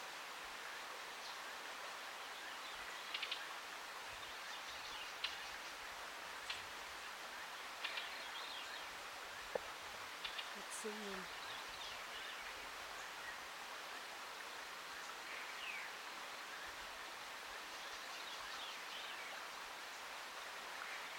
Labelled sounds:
Veery (Catharus fuscescens)
- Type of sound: song
- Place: Upper Walker Creek, Yavapai County, Arizona, United States
- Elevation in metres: 1200
- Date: 2022-06-01 05:30
- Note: Bird was 125 feet or so from down in a wooded riparian creek near running water. It was dawn and never saw the bird. A Veery is especially rare for Arizona so recordings leading to the ID will help. The bird is frequenting an area under a Common Black Hawk nest. The riparian canyon is in the juniper habitat